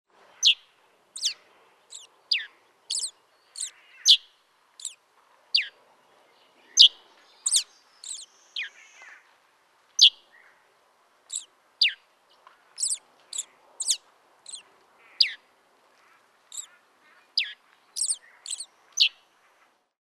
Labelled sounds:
Northern Grey-headed Sparrow (Passer griseus)
- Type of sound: song
- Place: Kuloro, Kombo East, West Coast Region, Gambia
- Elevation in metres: 10
- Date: 2018-06-17 13:00
- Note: Including the higher-pitched notes